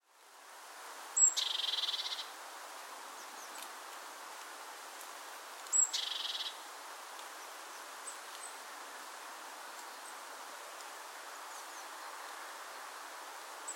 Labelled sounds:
Great Tit (Parus major)
- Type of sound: call
- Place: Gemeinde Schlins (near Schlins), Feldkirch, Vorarlberg, Austria
- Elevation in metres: 550
- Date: 2022-01-29 09:00